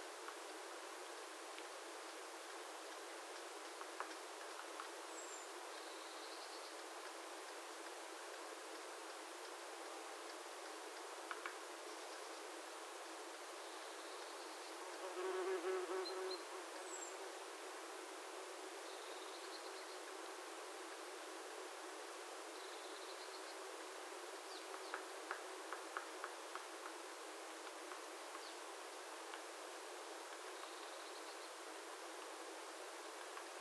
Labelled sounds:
Great Spotted Woodpecker (Dendrocopos major)